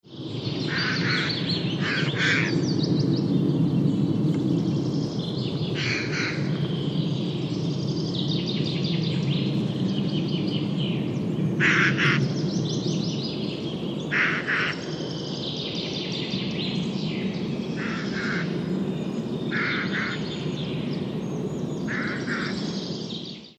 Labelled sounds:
Eurasian Jay (Garrulus glandarius)
- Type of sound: call
- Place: Viernheimer Heide, Germany
- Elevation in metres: 97
- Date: 2011-04-23 8:55
- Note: calls from a loose migrating flock of jays flying low over forest. Birds seen. Recording equipment: Telinga Pro 7 Stereo Dat Mic, Tascam HD P2